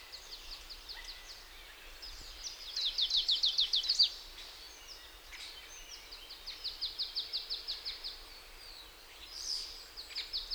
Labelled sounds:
Marsh Tit (Poecile palustris)